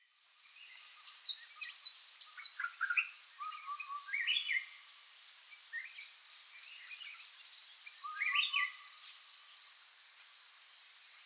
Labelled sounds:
Blyth's Leaf Warbler (Phylloscopus reguloides)
- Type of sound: song
- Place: Pha Ngern valley and viewpoint, Vang Vieng, Vientiane Province, Laos
- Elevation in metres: 500
- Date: 2021-02-27 07:15
- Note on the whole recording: Not 100% sure but seems to have introductory note and typical strophe (singing twice here, at start and end of recording, 00:42). Opinions welcome